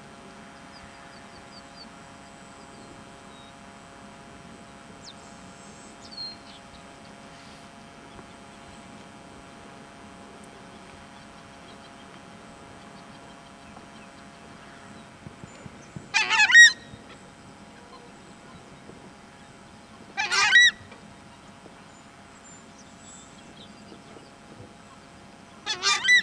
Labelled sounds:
Southern Screamer (Chauna torquata)
- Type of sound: song